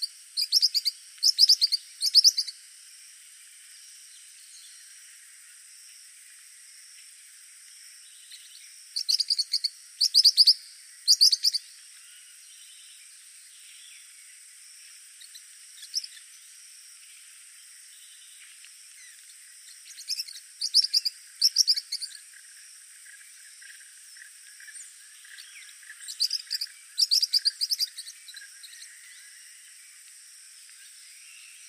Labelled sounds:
Cobalt-rumped Parrotlet (Forpus xanthopterygius)
- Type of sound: call